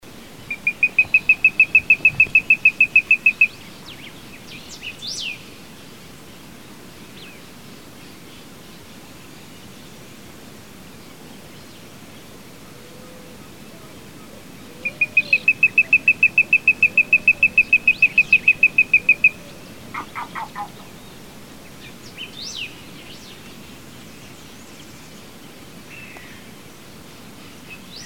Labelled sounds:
Olive-crowned Crescentchest (Melanopareia maximiliani)
- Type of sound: song
- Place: Santiago del Estero: Destacamento El Guayacán, PN Copo, Argentina
- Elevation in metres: 180
- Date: 2021-11-14 15:58